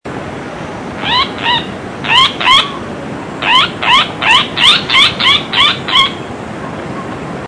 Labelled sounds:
Pale-bellied Tyrant-Manakin (Neopelma pallescens)
- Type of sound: song
- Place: Pernambuco, Pombos, Mata da Ronda, Brazil
- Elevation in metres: 368
- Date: 2007-04-05